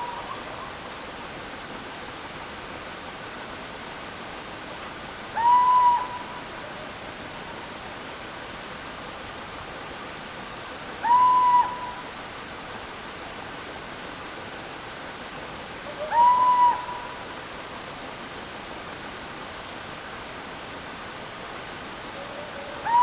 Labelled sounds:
Little Owl (Athene noctua)
- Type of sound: song